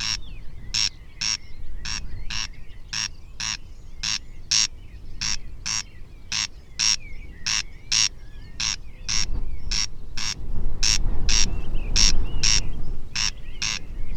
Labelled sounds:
Corn Crake (Crex crex)
- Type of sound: song